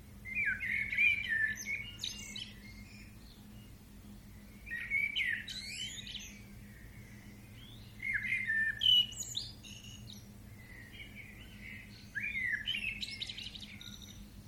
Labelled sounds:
Common Blackbird (Turdus merula)
- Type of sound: song